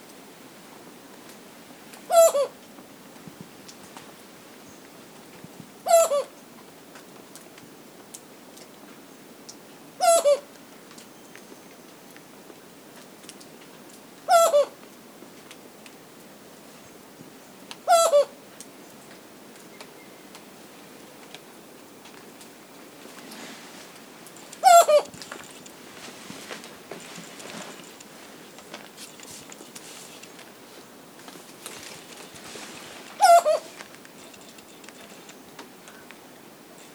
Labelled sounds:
Jocotoco Antpitta (Grallaria ridgelyi)
- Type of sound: song